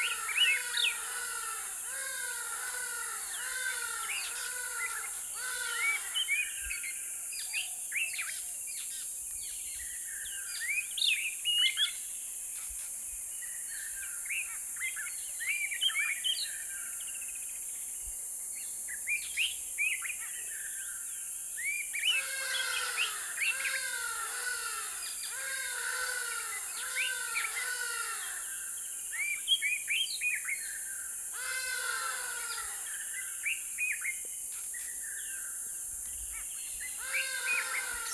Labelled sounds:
Kurrichane Thrush (Turdus libonyana)
- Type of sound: song